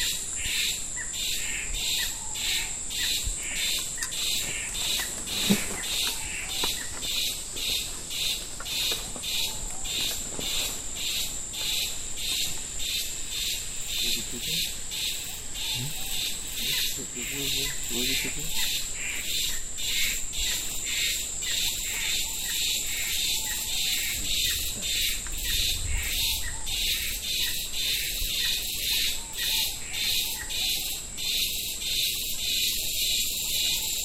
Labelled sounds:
Grey Antbird (Cercomacra cinerascens)
- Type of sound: song